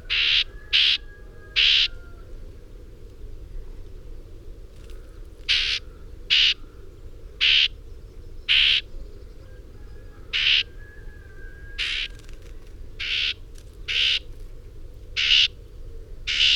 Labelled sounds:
Common Whitethroat (Curruca communis)
- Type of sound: call